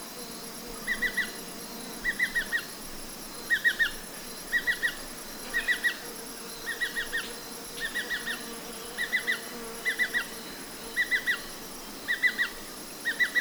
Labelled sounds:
Rufous-margined Antwren (Herpsilochmus rufimarginatus)
- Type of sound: chamado e canto